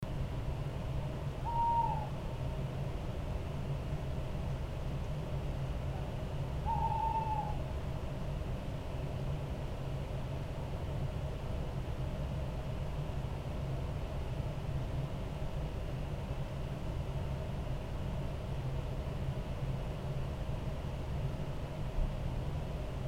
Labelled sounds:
Tawny Owl (Strix aluco)
- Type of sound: call
- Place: Ryedale District, (near Helperthorpe), North Yorkshire, England, United Kingdom
- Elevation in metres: 70
- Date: 2019-09-16 05:09
- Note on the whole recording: Tawny owl call ... not filtered ... SASS on tripod ... background noise ... lots ... taken from extended recording